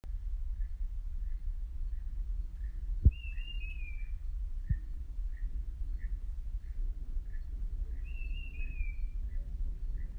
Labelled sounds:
White-breasted Wood Wren (Henicorhina leucosticta)
- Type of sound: song
- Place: University of Georgia, Costa Rica
- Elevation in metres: 1100
- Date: 2017-09-13 06:30